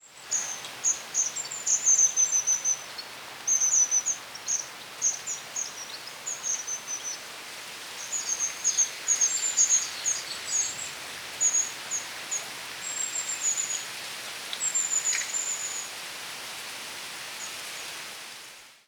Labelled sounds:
Long-tailed Tit (Aegithalos caudatus)
- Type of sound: call, song
- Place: Entroncamento da Ribeira da Assêca e Pego do Inferno, Tavira, Faro, Portugal
- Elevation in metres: 10
- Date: 2022-04-03 10:14